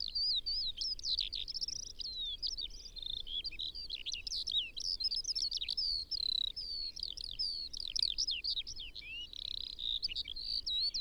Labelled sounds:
Eurasian Skylark (Alauda arvensis)